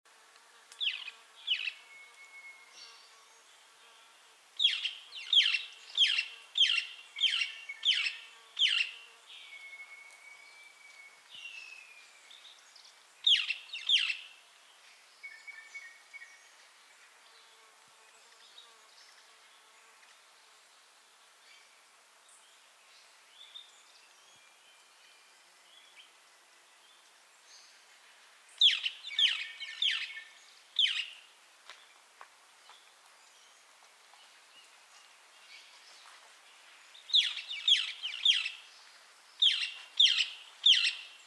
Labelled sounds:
Boat-billed Flycatcher (Megarynchus pitangua)
- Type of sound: call, song
- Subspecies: mexicanus
- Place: El Sumidero, Chiapas, Mexico
- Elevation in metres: 1000
- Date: 2015-03-21 08:42
- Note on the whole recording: multiple birds, at times in chasing flight; interval shortened at 1:24 and 2:04; first of three recordings of these birds, with XC335636 and XC335637